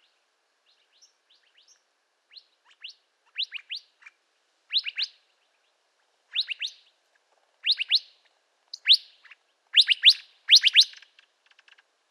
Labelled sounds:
Curve-billed Thrasher (Toxostoma curvirostre)
- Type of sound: dawn calling